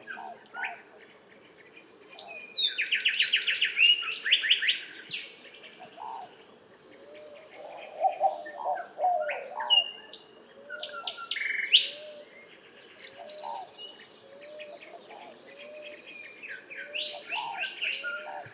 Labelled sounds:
Inca Dove (Columbina inca)